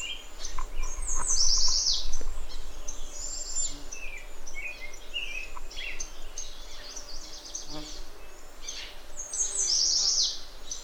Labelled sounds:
Least Flycatcher (Empidonax minimus)
- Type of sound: call